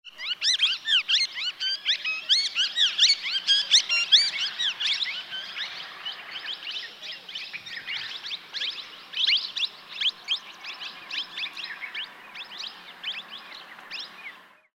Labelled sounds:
Plum-headed Parakeet (Psittacula cyanocephala)
- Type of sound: call
- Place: Kodiyat, Udaipur, Rajasthan, India
- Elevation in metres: 800
- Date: 2019-02-27 09:30